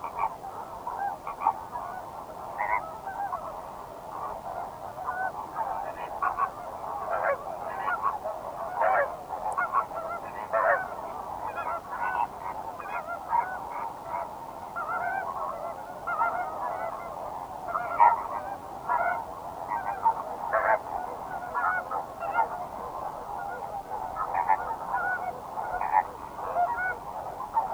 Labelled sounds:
Greater Flamingo (Phoenicopterus roseus)
- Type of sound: call